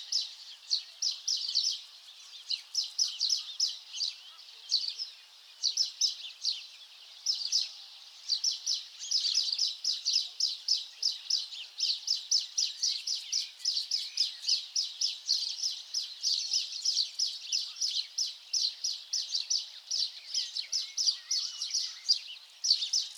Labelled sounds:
Spanish Sparrow (Passer hispaniolensis)